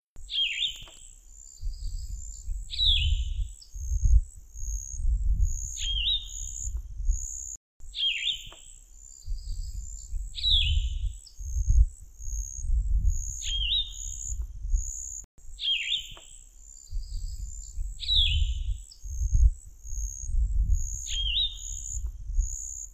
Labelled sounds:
Yellow-throated Vireo (Vireo flavifrons)
- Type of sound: song
- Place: Steinhatchee Springs Unit SRWMD, Lafayette County, Florida, United States
- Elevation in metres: 10
- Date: 2021-03-12 10:30
- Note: Bird was singing in mesic Slash Pine flatwoods. Early arrival by a few weeks. Noise reduction and clip pasted to end 2x with silence between clips in Audacity